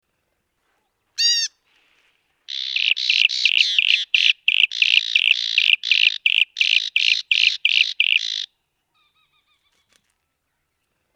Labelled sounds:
Brown-tailed Apalis (Apalis flavocincta)
- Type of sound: song
- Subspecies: flavocincta
- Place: Yabello - Mega Road, 26 km south of Yabello, Ethiopia
- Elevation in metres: 1500
- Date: 2015-01-07 06:50
- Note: song from a pair of birds moving at eye level through low but dense thornscrub